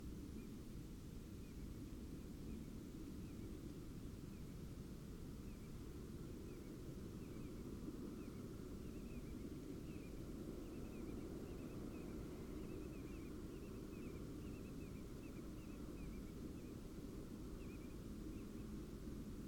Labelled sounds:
Common Redshank (Tringa totanus)
- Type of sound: flight call
- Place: Genappe, Belgium
- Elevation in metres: 110
- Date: 2023-08-23 03:58
- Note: Dans un jardin en bordure de champs à la campagne